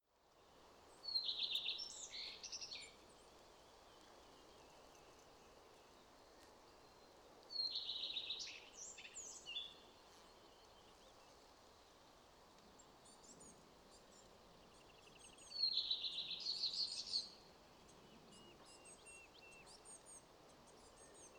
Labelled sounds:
Common Redstart (Phoenicurus phoenicurus)
- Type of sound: song
- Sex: male
- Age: adult
- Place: Thursley Common NNR, United Kingdom
- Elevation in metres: 60
- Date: 2022-05-28 11:30